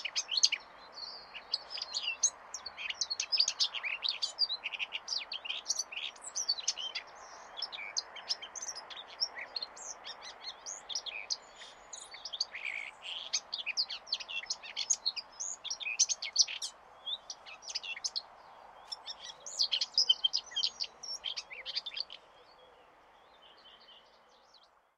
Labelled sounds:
Common Whitethroat (Curruca communis)
- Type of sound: song